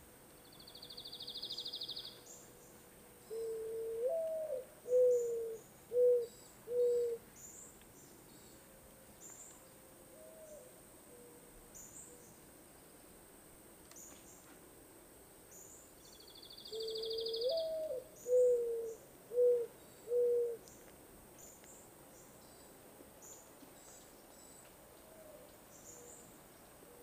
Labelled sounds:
Mourning Dove (Zenaida macroura)
- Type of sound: song